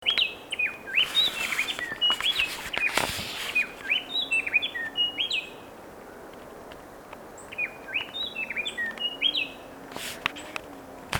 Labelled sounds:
Grey-breasted Wood Wren (Henicorhina leucophrys)
- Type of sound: song
- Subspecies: collina
- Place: Savegre Hotel, San Gerardo de Dota, Costa Rica
- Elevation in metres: 2400
- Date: 2017-02-15 07:00